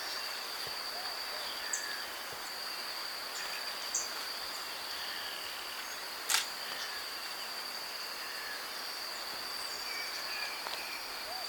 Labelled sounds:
Upland Antshrike (Thamnophilus aroyae)
- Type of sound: song